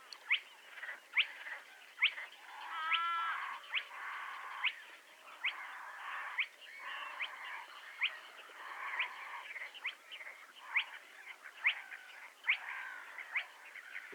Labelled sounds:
Spotted Crake (Porzana porzana)
- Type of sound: song